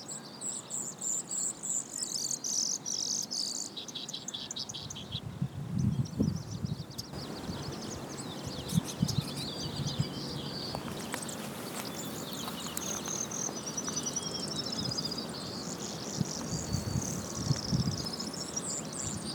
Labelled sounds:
Brewer's Sparrow (Spizella breweri)
- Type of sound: song